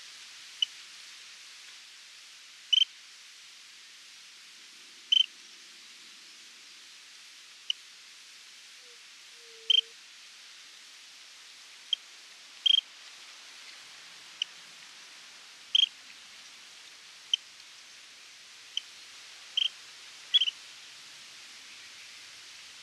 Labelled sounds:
Hangnest Tody-Tyrant (Hemitriccus nidipendulus)